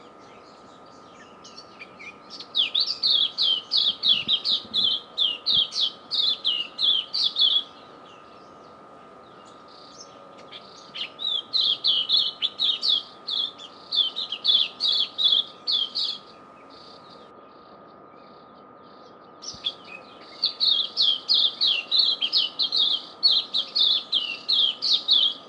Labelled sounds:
Cape White-eye (Zosterops virens)
- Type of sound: song
- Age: adult
- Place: Makana Local Municipality (near Grahamstown), Western District, Eastern Cape, South Africa
- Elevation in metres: 600
- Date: 2020-01-24 13:30
- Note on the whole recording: Bird heard singing from a tree in a suburban garden at around midday in mid summer